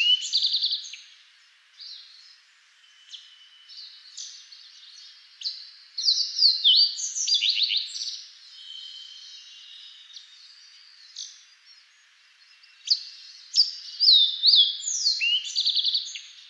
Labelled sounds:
Sooty Fox Sparrow (Passerella unalaschcensis)
- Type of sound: song